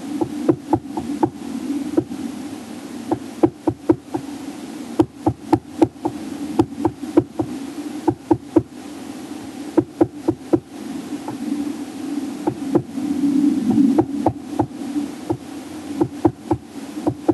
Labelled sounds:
Black Woodpecker (Dryocopus martius)
- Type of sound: drumming